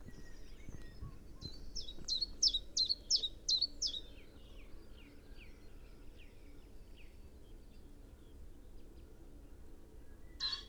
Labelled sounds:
Common Chiffchaff (Phylloscopus collybita)
- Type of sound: song
- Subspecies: collybita
- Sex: male
- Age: adult
- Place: Ryedale District (near West Lutton), North Yorkshire, England, United Kingdom
- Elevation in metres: 80
- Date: 2023-04-07 07:03
- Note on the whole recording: Chiffchaff song ... not edited ... background noise ...`